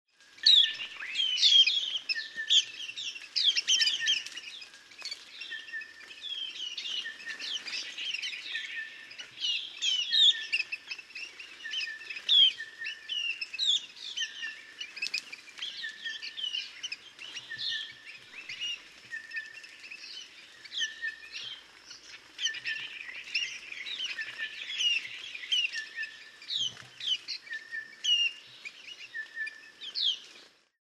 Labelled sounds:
Cape White-eye (Zosterops virens)